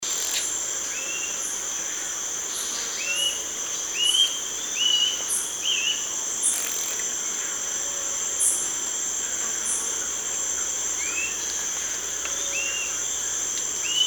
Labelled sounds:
Grey-crowned Flatbill (Tolmomyias poliocephalus)
- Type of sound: song
- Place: São Gabriel da Cachoeira, Amazonas, Brazil
- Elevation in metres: 70
- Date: 2004-08-06 10:05
- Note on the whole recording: high in tree in campinarana